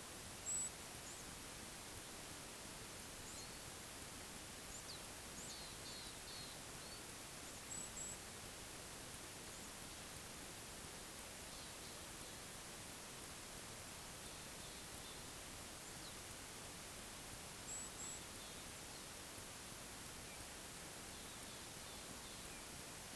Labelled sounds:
Willow Tit (Poecile montanus)